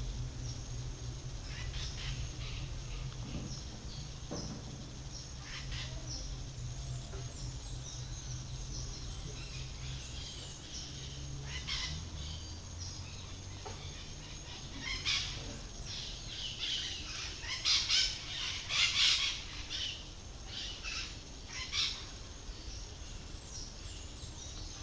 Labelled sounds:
Scarlet-fronted Parakeet (Psittacara wagleri)